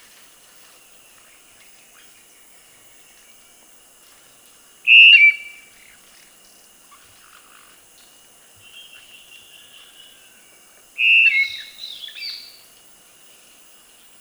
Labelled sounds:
White-bellied Parrot (Pionites leucogaster)
- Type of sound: call
- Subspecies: xanthurus
- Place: Cristalino Jungle Lodge, MT, Brazil
- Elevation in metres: 200
- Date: 2011-08-31 16:20